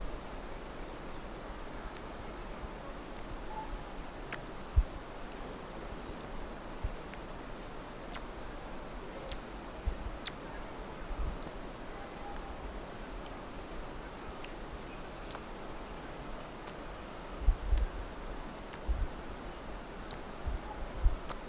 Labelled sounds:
Chestnut-headed Tesia (Cettia castaneocoronata)
- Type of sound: song
- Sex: male
- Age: adult
- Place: Rudraprayag (near Nakot), Garhwal Division, Uttarakhand, India
- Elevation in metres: 1100
- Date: 2023-02-08 09:30